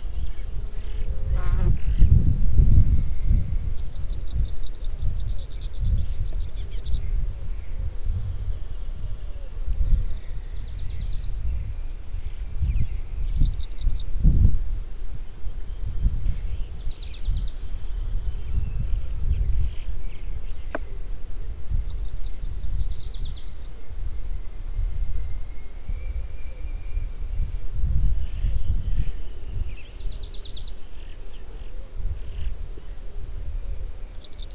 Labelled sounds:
Greater Yellow Finch (Sicalis auriventris)
- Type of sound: song